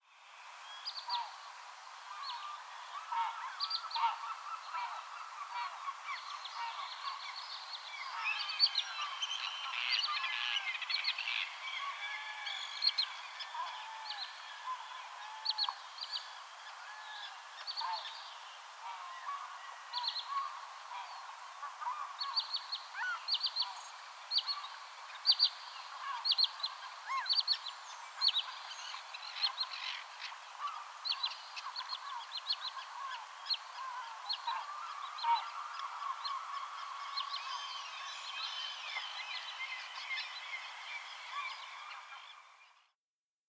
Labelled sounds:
Wood Sandpiper (Tringa glareola)
- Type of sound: flight call
- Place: Robertsfors Ö, Robertsfors Municipality, Västerbottens län, Sweden
- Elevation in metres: 0
- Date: 2020-07-18 03:30